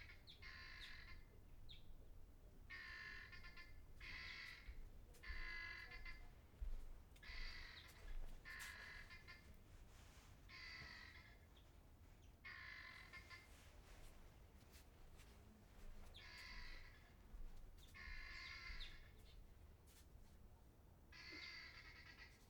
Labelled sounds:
Helmeted Guineafowl (Numida meleagris)
- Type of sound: alarm call